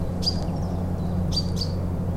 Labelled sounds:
Common Chaffinch (Fringilla coelebs)
- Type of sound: call
- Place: Antwerpen, Antwerpen, Vlaams Gewest, Belgium
- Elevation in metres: 0
- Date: 2015-04-12 10:00